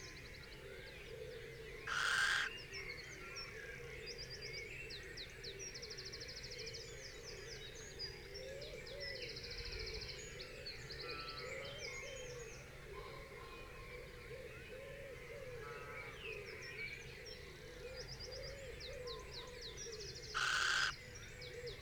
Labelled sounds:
Little Owl (Athene noctua)
- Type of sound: call